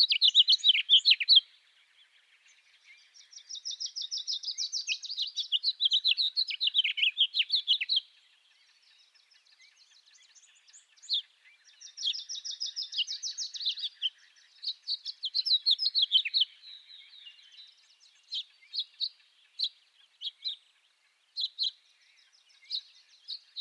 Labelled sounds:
House Finch (Haemorhous mexicanus)